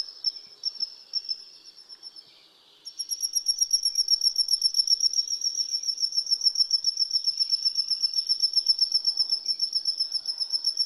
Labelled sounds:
Pennant-winged Nightjar (Caprimulgus vexillarius)
- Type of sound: song